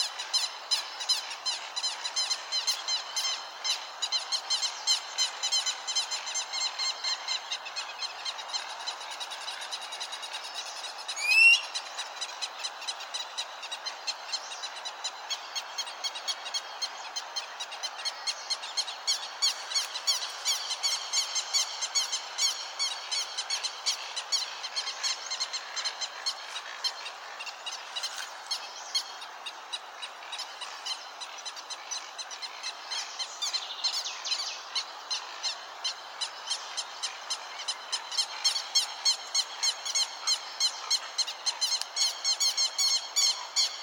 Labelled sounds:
Southern Lapwing (Vanellus chilensis)
- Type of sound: song